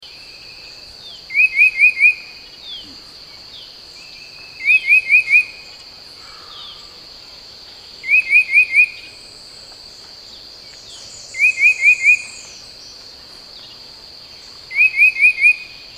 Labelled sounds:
Yellow-browed Shrike-Vireo (Vireolanius eximius)
- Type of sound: song
- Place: San Vicente, Colombia
- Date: 2010-04-19